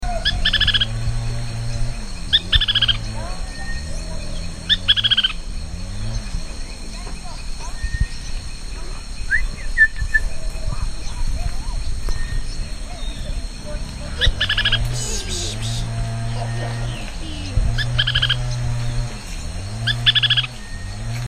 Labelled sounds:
Dark-breasted Spinetail (Synallaxis albigularis)
- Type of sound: song?
- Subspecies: albigularis
- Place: Imazita, Amazonas, Peru
- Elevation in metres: 300
- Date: 2006-09-19 08:00
- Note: Also my whistling and pishing